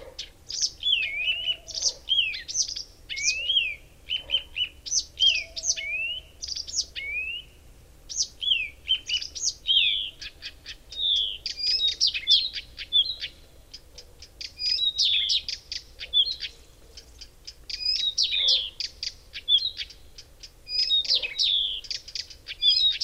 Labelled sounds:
Blyth's Reed Warbler (Acrocephalus dumetorum)